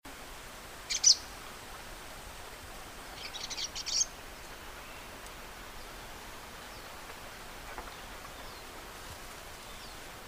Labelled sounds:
Grey-breasted Prinia (Prinia hodgsonii)
- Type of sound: call
- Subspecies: erro
- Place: Sorng Rokavorn Community Forest, Oddar Meanchey Province, Cambodia
- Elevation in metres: 60
- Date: 2010-11-23 10:05
- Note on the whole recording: Birds not specifically identified in the field but most likely this species (alternative is P. rufescens) although not typical calls